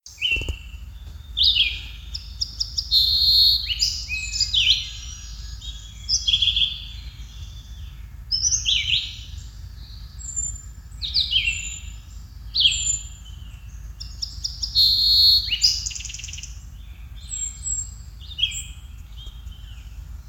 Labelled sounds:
Red-eyed Vireo (Vireo olivaceus)
- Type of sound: song
- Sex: male
- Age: adult
- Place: North Luckiamute Landing SNA, Polk County, Oregon, United States
- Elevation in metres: 50
- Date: 2021-06-30 09:15